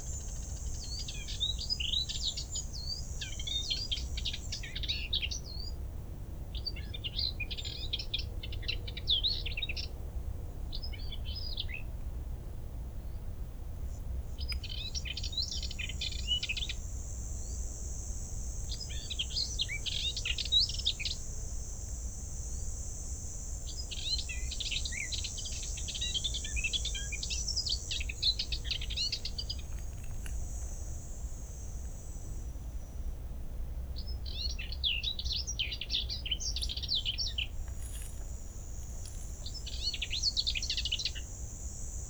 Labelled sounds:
Eastern Subalpine Warbler (Curruca cantillans)